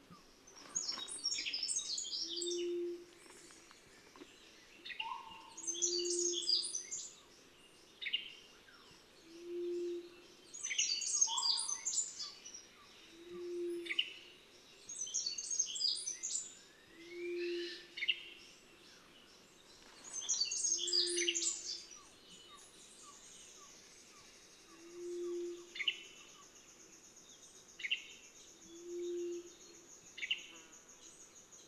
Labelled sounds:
White-faced Quail-Dove (Zentrygon albifacies)
- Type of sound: song